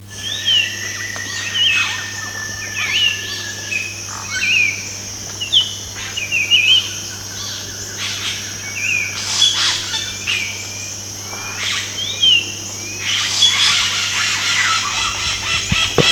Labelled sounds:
Buff-throated Saltator (Saltator maximus)
- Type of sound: song
- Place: Cocha Cashu Biological Station, Manu National Park, Peru
- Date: 2001-09-25
- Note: series of songs. Habitat: Evergreen lowland forest, Flood plain forest. Ref: CC11A535